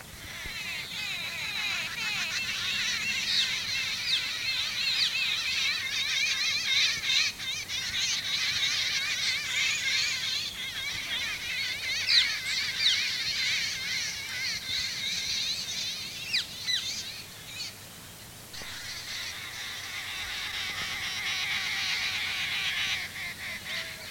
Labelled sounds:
Large Grey Babbler (Argya malcolmi)
- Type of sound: call
- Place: Keoladeo National Park, Rajasthan, India
- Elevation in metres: 180
- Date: 1986-02-20 12:45
- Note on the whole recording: Small flocks calling from different directions, flying around and chasing each other. In open thorn-scrub with acacias